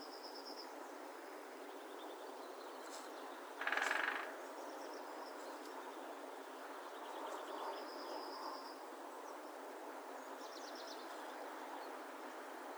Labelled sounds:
Lesser Spotted Woodpecker (Dryobates minor)
- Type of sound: drumming